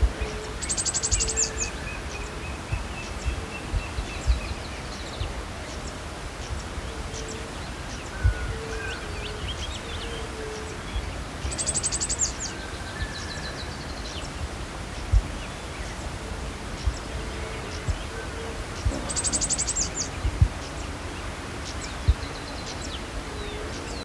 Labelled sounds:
Rusty Flowerpiercer (Diglossa sittoides)
- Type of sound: song